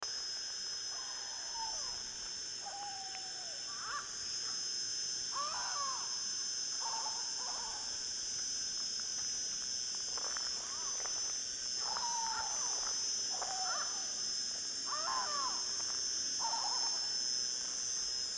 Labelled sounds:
Grey-headed Fish Eagle (Haliaeetus ichthyaetus)
- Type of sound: call
- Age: adult
- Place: bahtera track, Singapore
- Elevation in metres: 20
- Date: 2022-02-25 21:30